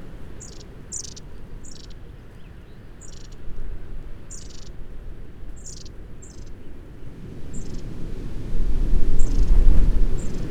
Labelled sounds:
Long-tailed Tit (Aegithalos caudatus)
- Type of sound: call